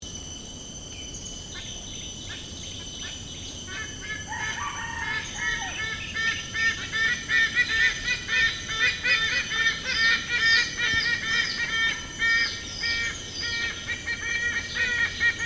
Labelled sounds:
White-bellied Sea Eagle (Haliaeetus leucogaster)
- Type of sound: call
- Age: adult
- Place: Pulau Ubin, Singapore
- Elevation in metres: 0
- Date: 2020-01-11 10:30